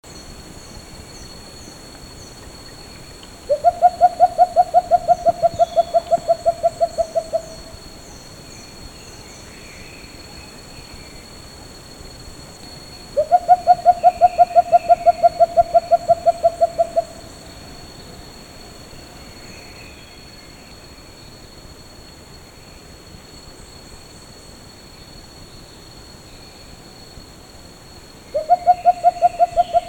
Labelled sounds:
Philippine Coucal (Centropus viridis)
- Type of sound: song
- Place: Pagbilao, Quezon, Calabarzon, Philippines
- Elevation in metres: 170
- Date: 1985-04-13 07:15